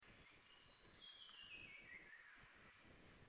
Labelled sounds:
Sumichrast's Wren (Hylorchilus sumichrasti)
- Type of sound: call
- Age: adult
- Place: Camino a Miguel Aguilar, Mexico
- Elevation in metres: 650
- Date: 2021-10-09 09:30